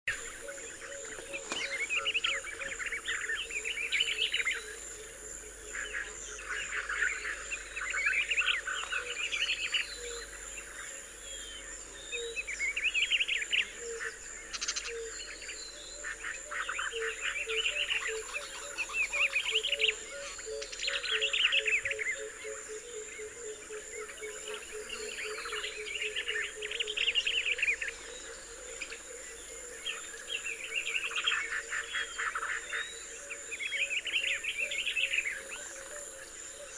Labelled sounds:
Whistling Cisticola (Cisticola lateralis)
- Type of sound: song
- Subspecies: lateralis
- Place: feeder road to Sushen Forest, Ghana
- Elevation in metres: 135
- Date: 2016-01-15 07:53